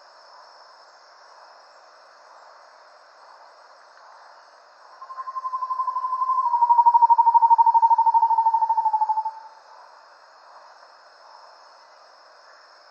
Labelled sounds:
Foothill Screech Owl (Megascops roraimae)
- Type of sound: song